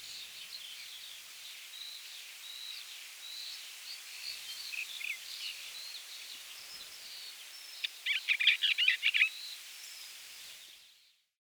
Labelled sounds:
Booted Warbler (Iduna caligata)
- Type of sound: Song